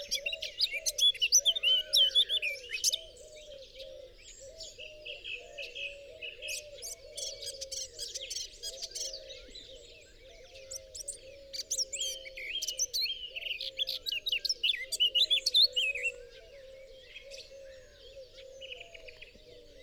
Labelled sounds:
Eurasian Blackcap (Sylvia atricapilla)
- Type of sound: song